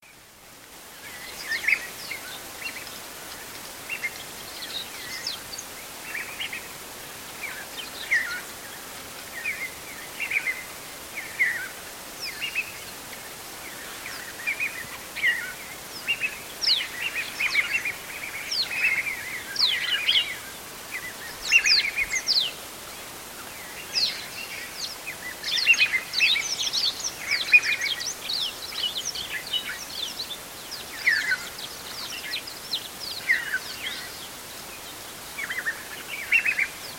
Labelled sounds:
Red-faced Mousebird (Urocolius indicus)
- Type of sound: call
- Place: Graaff-Reinet, Western District, Eastern Cape, South Africa
- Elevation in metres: 950
- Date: 2017-08-08 15:30